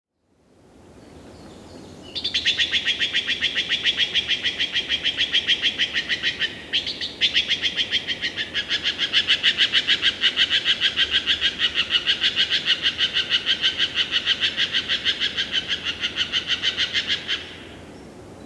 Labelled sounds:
Yellow-billed Blue Magpie (Urocissa flavirostris)
- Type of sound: call
- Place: near Mangengoth, Helambu region, Nepal
- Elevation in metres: 3300
- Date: 2023-03-09 09:00